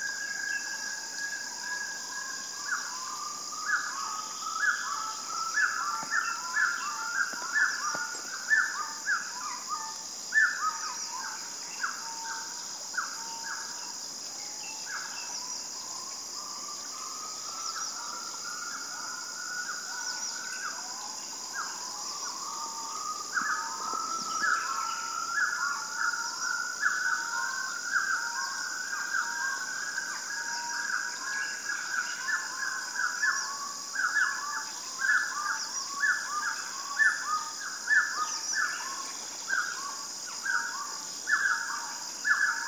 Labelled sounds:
Taiwan Partridge (Arborophila crudigularis)